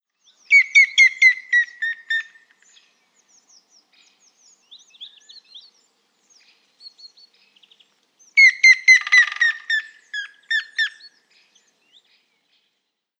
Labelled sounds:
Grey-headed Woodpecker (Picus canus)
- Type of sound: song
- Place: Baggböle, Umeå, Västerbottens län, Sweden
- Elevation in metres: 10
- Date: 2022-02-20 08:00